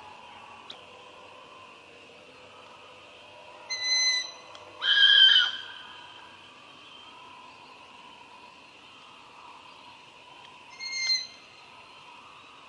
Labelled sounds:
Striped Owl (Asio clamator)
- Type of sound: call